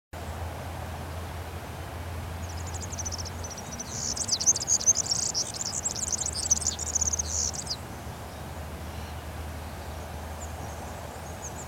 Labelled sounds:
European Serin (Serinus serinus)
- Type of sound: song
- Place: N502 at turnoff to Parador de Gredos, Castille y Leon, Spain
- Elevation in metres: 1230
- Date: 2014-04-07 13:15
- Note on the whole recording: Singing from bush in open country (also seen singing in flight)